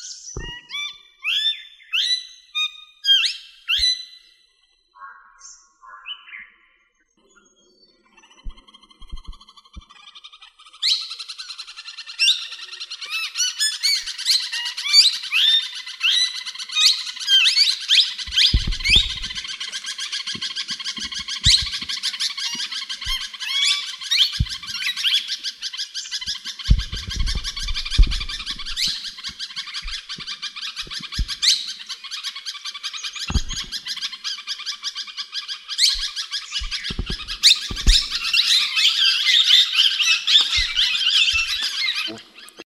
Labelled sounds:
Plum-headed Parakeet (Psittacula cyanocephala)
- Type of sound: call